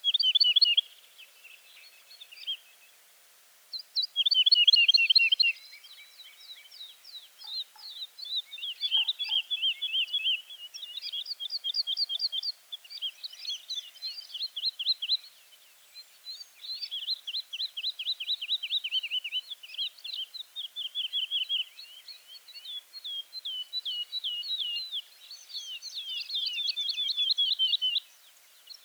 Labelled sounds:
Woodlark (Lullula arborea)
- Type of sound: song